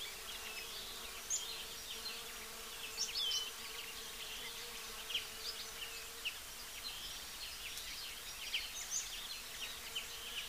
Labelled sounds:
Common Linnet (Linaria cannabina)